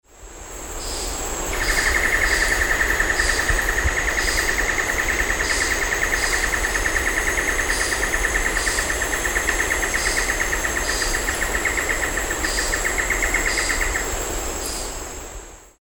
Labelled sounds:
Streak-chested Antpitta (Hylopezus perspicillatus)
- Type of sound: alarm call
- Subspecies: periophthalmicus
- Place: Esmeraldas: Charco Vicente, Río San Miguel, Cotacachi-Cayapas Ecological Reserve, Ecuador
- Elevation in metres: 300